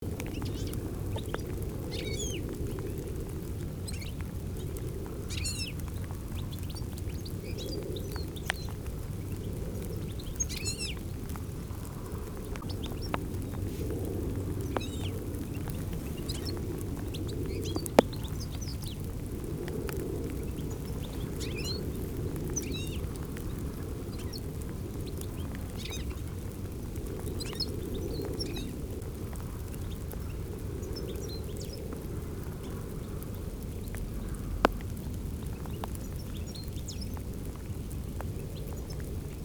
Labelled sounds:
European Goldfinch (Carduelis carduelis)
- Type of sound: call
- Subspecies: volgensis
- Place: Novocheboksarsk, gorod Novocheboksarsk, Chuvashia, Russian Federation
- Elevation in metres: 60
- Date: 2013-10-27 10:30